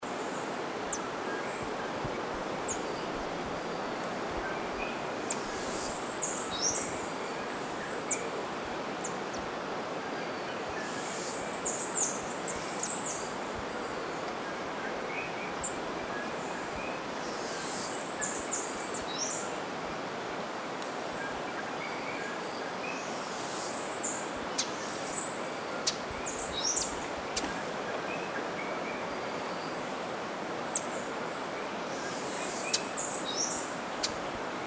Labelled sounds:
Puerto Rican Tanager (Nesospingus speculiferus)
- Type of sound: call
- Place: Casa Cubuy, El Yunque NP, Puerto Rico
- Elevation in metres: 400
- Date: 2009-04-04 06:25
- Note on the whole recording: Natural calls in montane, disturbed humid forest